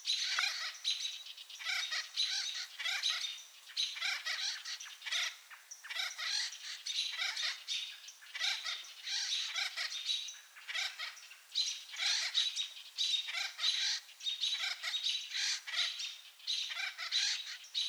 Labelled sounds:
Acorn Woodpecker (Melanerpes formicivorus)
- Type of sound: alarm call